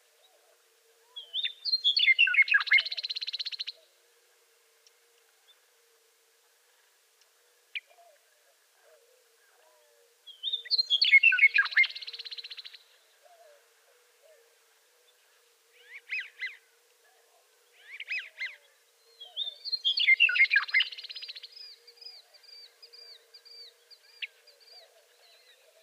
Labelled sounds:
Western Meadowlark (Sturnella neglecta)